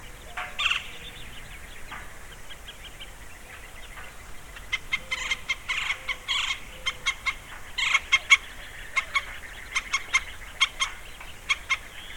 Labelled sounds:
Golden-fronted Woodpecker (Melanerpes aurifrons)
- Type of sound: call
- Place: San Juan del Prado area, Nuevo Leon, Mexico
- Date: 2000-05-31 07:00
- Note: ID certainty 100%. (Archiv. tape 101 side B track 49 seq. A)